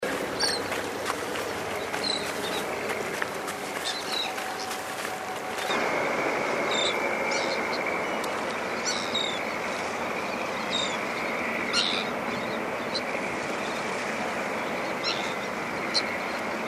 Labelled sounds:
Greater Crested Tern (Thalasseus bergii)
- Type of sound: call, flight call
- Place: Barr al Hikman: Shannah area, Oman
- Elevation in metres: -40
- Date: 2018-03-25 10:34
- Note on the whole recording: 6 first winter swift terns feeding in Shannah harbour, kleptoparasitized by second calendar year slender-billed gulls. Saunders's and/or little terns in the back. Cars edited out